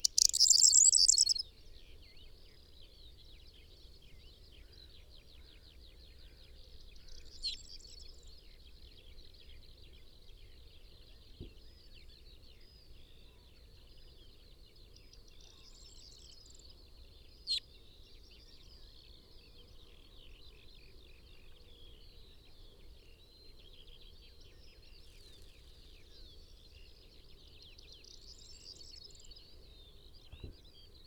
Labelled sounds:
Corn Bunting (Emberiza calandra)
- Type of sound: call, song
- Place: Ryedale District (near Helperthorpe), North Yorkshire, England, United Kingdom
- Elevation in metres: 90
- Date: 2018-07-05 05:43